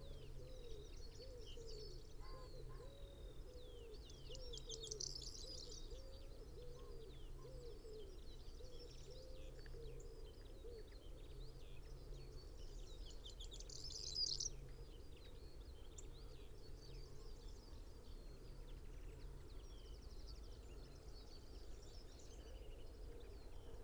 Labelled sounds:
Corn Bunting (Emberiza calandra)
- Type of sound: song